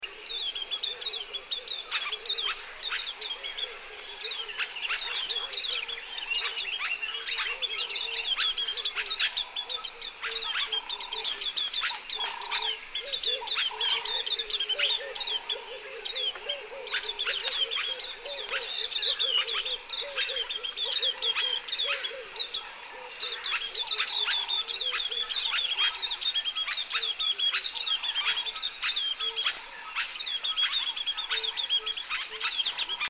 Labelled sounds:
Southern Yellow White-eye (Zosterops anderssoni)
- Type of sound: Adult and fully fledged immature, begging call, call
- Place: Dzalamyama - s of lodge nr dambo, Central Region, Malawi
- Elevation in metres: 1200
- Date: 2015-11-27 06:38